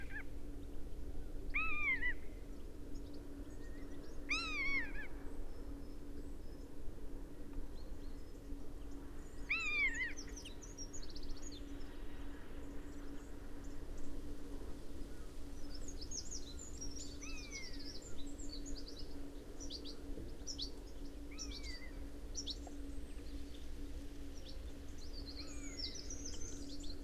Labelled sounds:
Common Buzzard (Buteo buteo)
- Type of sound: call, flight call
- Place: Ryedale District (near Weaverthorpe), North Yorkshire, England, United Kingdom
- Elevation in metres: 120
- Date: 2017-08-11 06:39